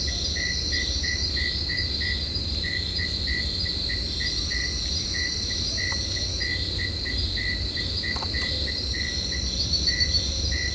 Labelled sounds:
Common Potoo (Nyctibius griseus)
- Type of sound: song